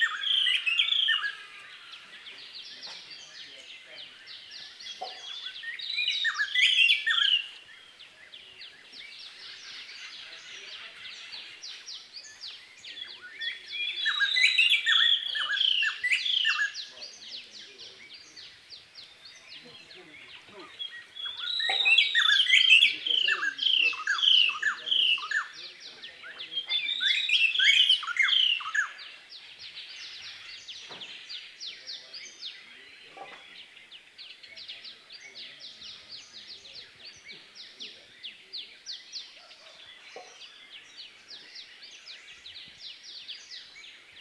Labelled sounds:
White-browed Robin-Chat (Cossypha heuglini)